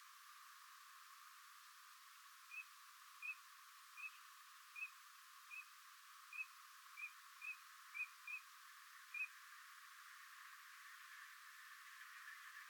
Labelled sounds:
Eurasian Teal (Anas crecca)
- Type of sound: nocturnal flight call
- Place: Arrondissement de Caen (near Feuguerolles-Bully), Calvados, Normandie, France
- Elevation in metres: 60
- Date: 2022-03-20 20:30